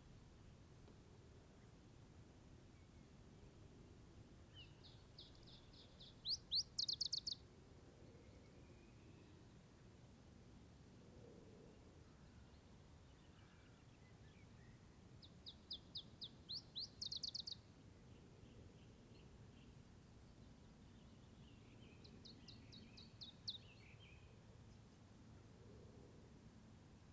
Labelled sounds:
Iberian Chiffchaff (Phylloscopus ibericus)
- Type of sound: song